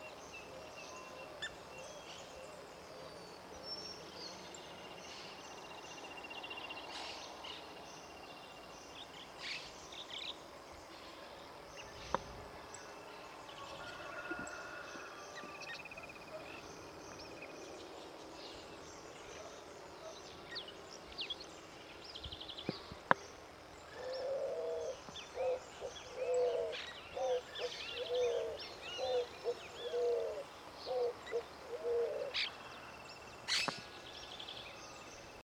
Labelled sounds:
Spot-winged Pigeon (Patagioenas maculosa)
- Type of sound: song